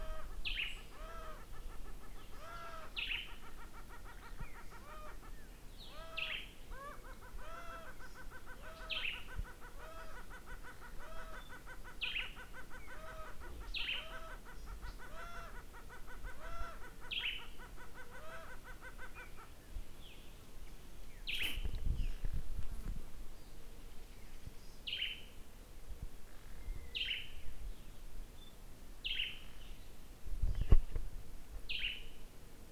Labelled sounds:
Superciliated Wren (Cantorchilus superciliaris)
- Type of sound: call
- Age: adult
- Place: Puna, subida al cerro Zambapala, Guayaquil, Guayas, Ecuador
- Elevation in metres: 40
- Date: 2016-07-17 15:00
- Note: a pair in dense scrub